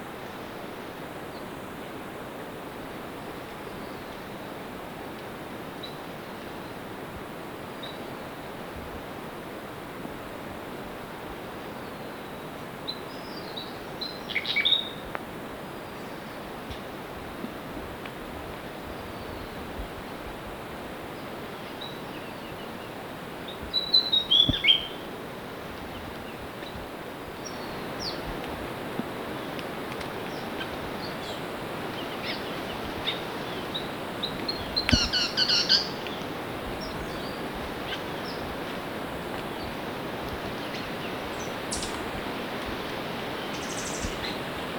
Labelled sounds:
Rufous-tailed Fantail (Rhipidura phoenicura)